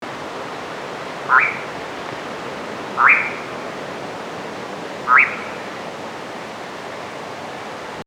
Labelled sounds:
European Nightjar (Caprimulgus europaeus)
- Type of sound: call
- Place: Metsanuka, Tartu Parish, Tartu maakond, Estonia
- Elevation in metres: 50
- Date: 2019-07-12 02:00